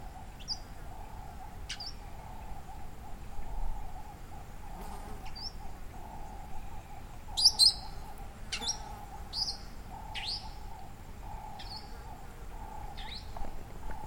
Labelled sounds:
Meyer's Parrot (Poicephalus meyeri)
- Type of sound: call
- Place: Manyoni, Singida, Tanzania
- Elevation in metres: 1400
- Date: 2014-07-31 18:00
- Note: Loudest calls are uttered while flying-off